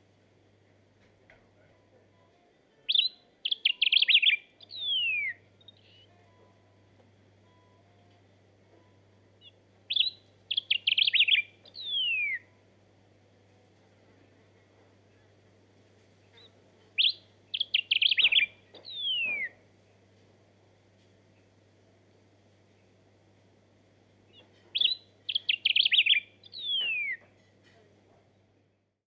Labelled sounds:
Sombre Greenbul (Andropadus importunus)
- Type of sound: song